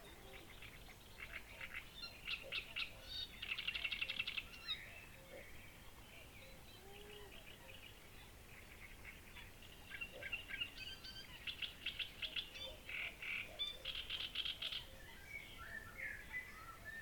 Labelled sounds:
Great Reed Warbler (Acrocephalus arundinaceus)
- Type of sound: song